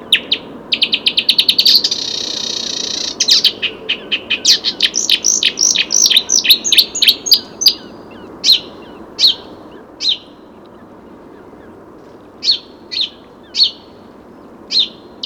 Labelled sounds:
Marsh Warbler (Acrocephalus palustris)
- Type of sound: song